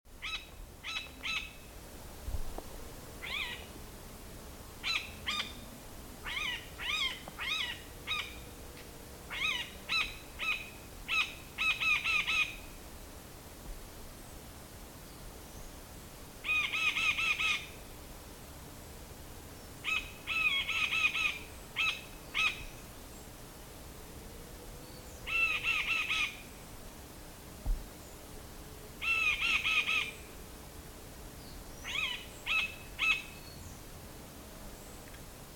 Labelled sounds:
Southern Mountain Cacique (Cacicus chrysonotus)
- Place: La Cristalina, Colombia
- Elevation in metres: 3100
- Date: 2002-02-22